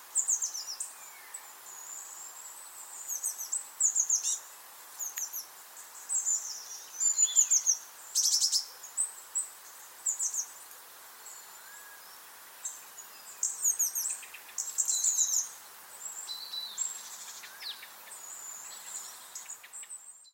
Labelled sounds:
Great Tit (Parus major)
- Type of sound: call